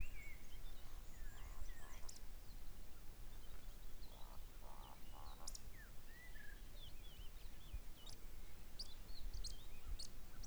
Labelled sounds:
Eurasian Woodcock (Scolopax rusticola)
- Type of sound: flight call, song
- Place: Caldeira de Guilherme Moniz, Angra do Heroísmo, Azores, Portugal
- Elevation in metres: 480
- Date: 2024-04-28 20:39